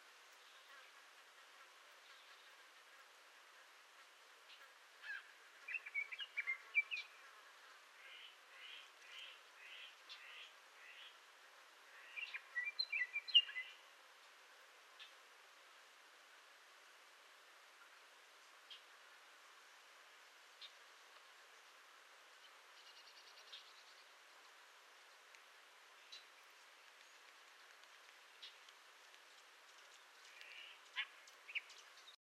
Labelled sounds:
Scott's Oriole (Icterus parisorum)
- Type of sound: subsong